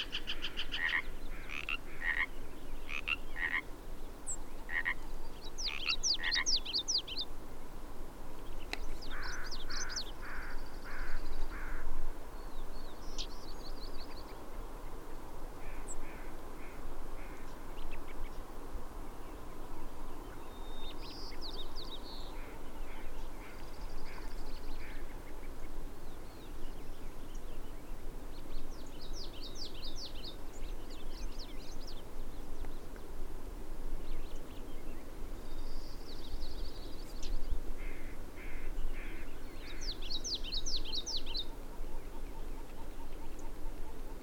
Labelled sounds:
Common Yellowthroat (Geothlypis trichas)
- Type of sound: song